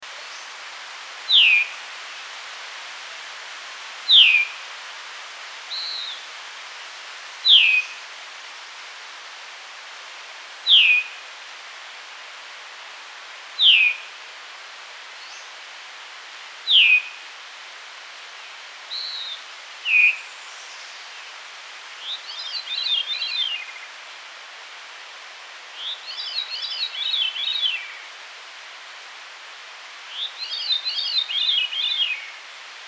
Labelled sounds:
Veery (Catharus fuscescens)
- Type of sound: call, song
- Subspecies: subpallidus
- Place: Wenas Campground, WA, United States
- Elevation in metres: 750
- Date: 2015-06-19 09:42
- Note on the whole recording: Same bird as XC269179